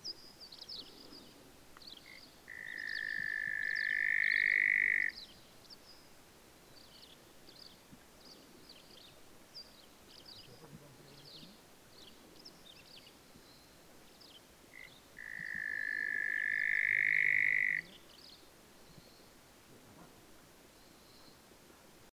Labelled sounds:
Stripe-headed Antpitta (Grallaria andicolus)
- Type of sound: song?